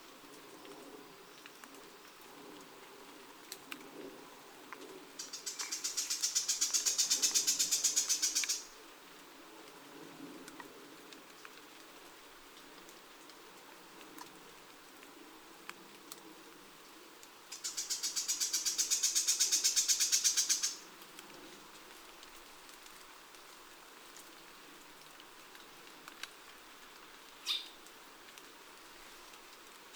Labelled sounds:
Rufous Scrubbird (Atrichornis rufescens)
- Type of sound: song